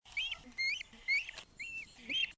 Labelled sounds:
Siberian Crane (Leucogeranus leucogeranus)
- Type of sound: call
- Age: juvenile
- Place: Brykin Bor, Spasskiy rayon, Ryazanskaya oblast', Russian Federation
- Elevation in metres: 150
- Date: 2014-06-15 09:00